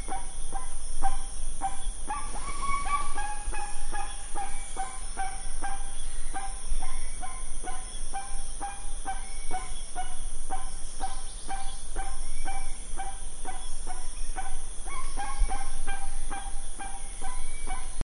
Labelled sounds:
Crested Guan (Penelope purpurascens)